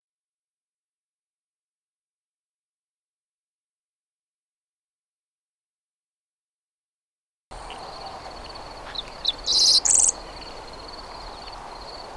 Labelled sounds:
Dickcissel (Spiza americana)
- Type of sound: song
- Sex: male
- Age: adult
- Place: Suffield, Hartford County, Connecticut, United States
- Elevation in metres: 80
- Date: 2021-06-05 07:00
- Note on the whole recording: Bird singing from tall weeds along stone wall. 10m distant